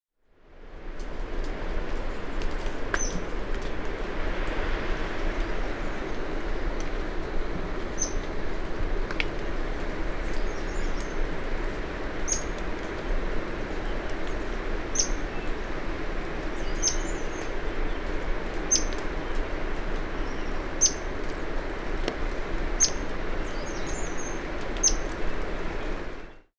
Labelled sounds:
White-browed Spinetail (Hellmayrea gularis)
- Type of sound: call
- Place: Bosque Paja Blanca, Chota, Cajamarca, Peru
- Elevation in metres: 2900
- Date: 2008-08-06 07:16
- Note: In very humid montane forest